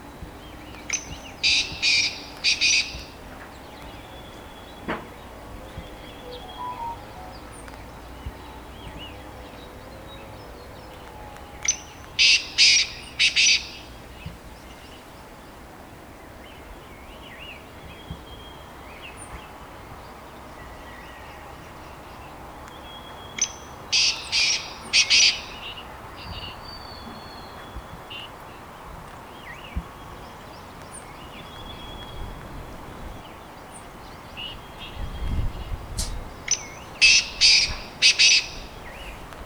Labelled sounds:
Black Francolin (Francolinus francolinus)
- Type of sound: song
- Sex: male
- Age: adult
- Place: Shimla (near Doja), Shimla Division, Himachal Pradesh, India
- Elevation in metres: 2600
- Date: 2023-05-29 17:30